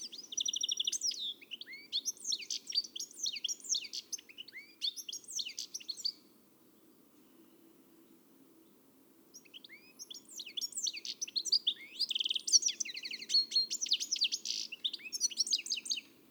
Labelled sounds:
European Goldfinch (Carduelis carduelis)
- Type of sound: song